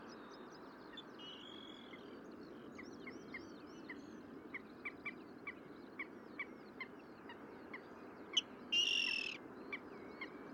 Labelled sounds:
Water Rail (Rallus aquaticus)
- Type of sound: call
- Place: Coddstown, Wexford, County Wexford, Ireland
- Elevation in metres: 0
- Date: 2022-04-16 05:30